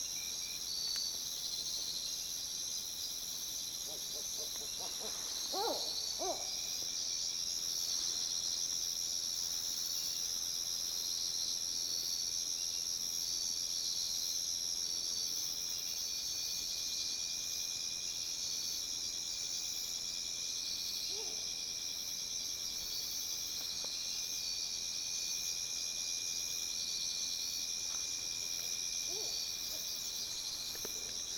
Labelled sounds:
Black-and-white Owl (Strix nigrolineata)
- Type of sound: song
- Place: Tikal National Park, old airstrip, Peten, Guatemala
- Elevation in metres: 240
- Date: 2016-12-17 20:30